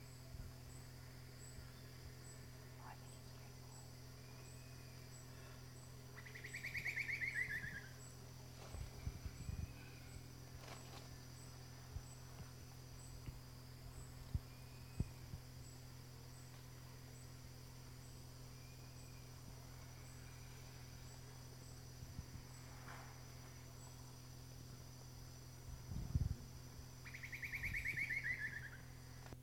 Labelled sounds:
Amazonian Barred Woodcreeper (Dendrocolaptes certhia)
- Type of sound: song
- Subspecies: radiolatus
- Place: Tiputini Biodiversity Station, Napo, Ecuador
- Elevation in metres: 240
- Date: 1998-12-10 08:00